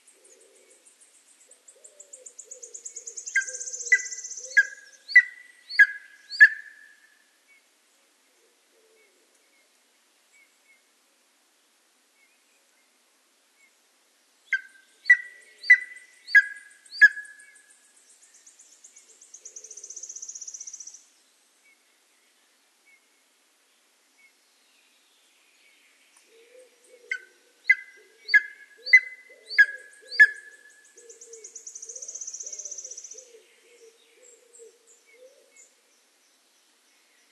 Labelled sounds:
Greater Spotted Eagle (Clanga clanga)
- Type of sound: call